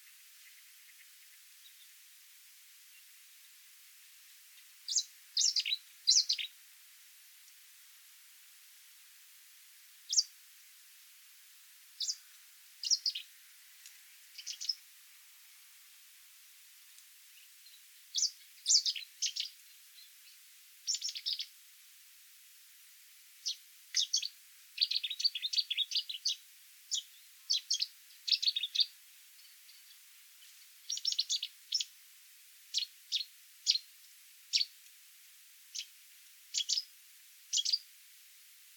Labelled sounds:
Cetti's Warbler (Cettia cetti)
- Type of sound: song